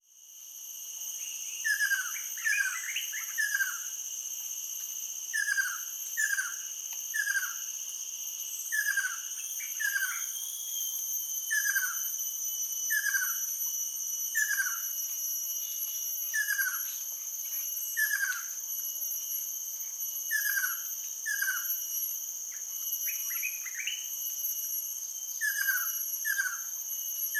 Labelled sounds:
Ruddy Kingfisher (Halcyon coromanda)
- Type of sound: song
- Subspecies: minor
- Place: Johor Bahru District (near Johor Bahru), Johor, Malaysia
- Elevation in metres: 0
- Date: 2023-02-18 08:00